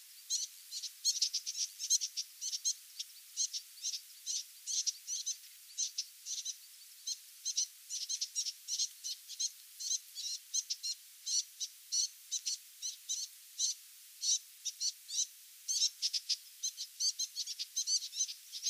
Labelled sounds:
Common Whitethroat (Curruca communis)
- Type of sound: begging call